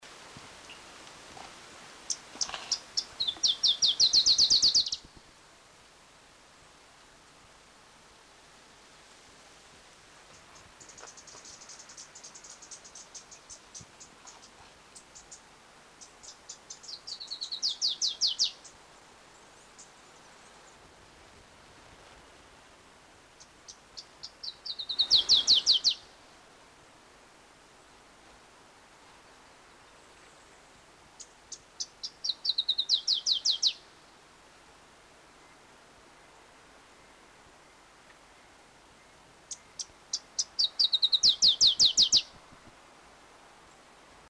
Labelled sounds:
Black-crested Warbler (Myiothlypis nigrocristata)
- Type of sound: Song
- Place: Quebrada Honda (arriba), Zamora-Chinchipe, Ecuador
- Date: 1998-04-22